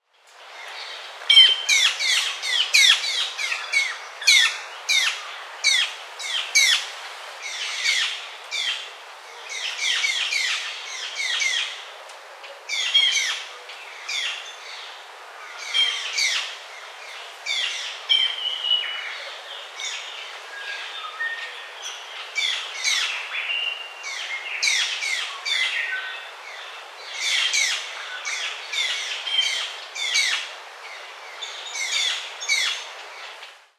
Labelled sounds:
Metallic Starling (Aplonis metallica)
- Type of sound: call
- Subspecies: metallica
- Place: Cook's Hut Camping Area, Iron Range National Park, Queensland, Australia
- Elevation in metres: 40
- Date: 2018-08-29 08:00